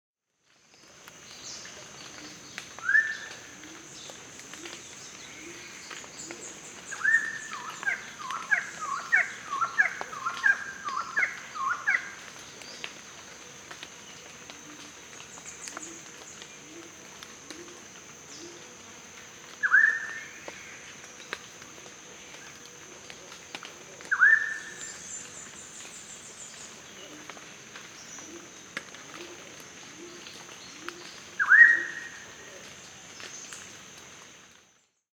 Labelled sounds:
Hornbill Friarbird (Philemon yorki)
- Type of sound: call, song
- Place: Butchers Creek, Tablelands Regional, Queensland, Australia
- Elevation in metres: 650
- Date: 2020-01-16 16:30